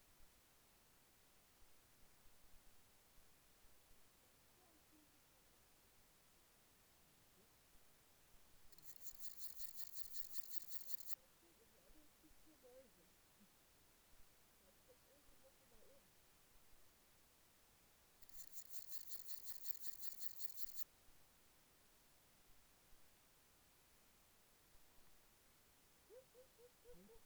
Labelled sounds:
Panaitoliko Greek Bush-cricket (Parnassiana panaetolikon)
- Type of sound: calling song
- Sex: male
- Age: adult
- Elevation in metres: 1600
- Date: 2011-08-13 20:04
- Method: studio recording
- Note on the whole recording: original filename: PAPN1104.wav, Tier in großem Drosophilaglas, Mikro darin